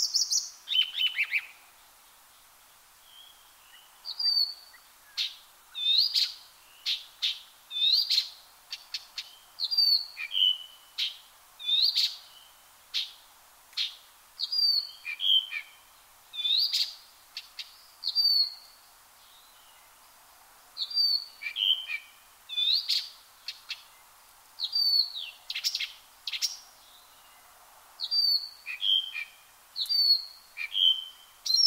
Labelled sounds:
Blyth's Reed Warbler (Acrocephalus dumetorum)